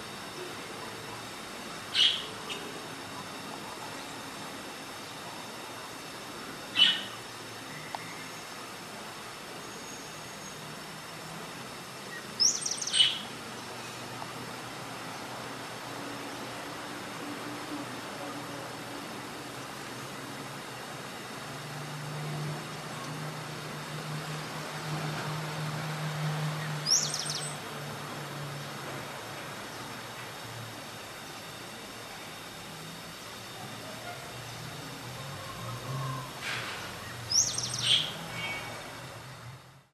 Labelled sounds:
Shiny Cowbird (Molothrus bonariensis)
- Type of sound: song